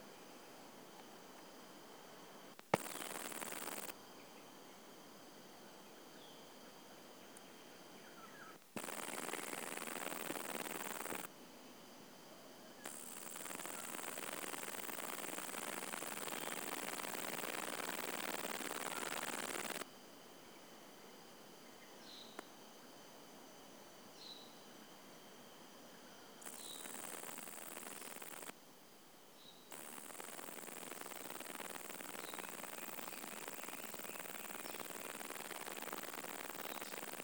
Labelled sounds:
Conocephalus melaenus
- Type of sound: calling song